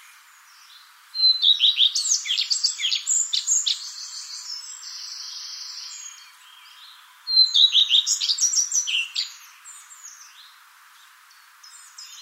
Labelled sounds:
Common Redstart (Phoenicurus phoenicurus)
- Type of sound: song